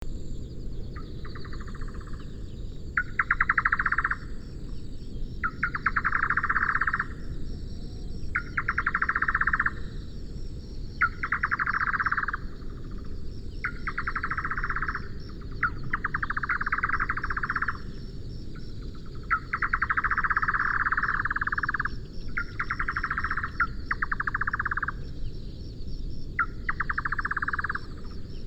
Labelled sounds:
Madagascar Nightjar (Caprimulgus madagascariensis)
- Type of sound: song
- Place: Vohibinany, Toamasina, Madagascar
- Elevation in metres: 30
- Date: 2010-11-26 07:00